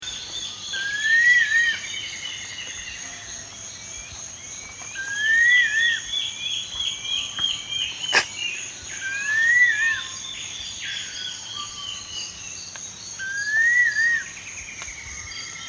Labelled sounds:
Rufous-tailed Flatbill (Ramphotrigon ruficauda)
- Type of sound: call
- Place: Tuichi-Hondo, 30 km se of Chalalan; Madidi NP, La Paz, Bolivia
- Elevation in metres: 350
- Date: 2001-03-02 6:53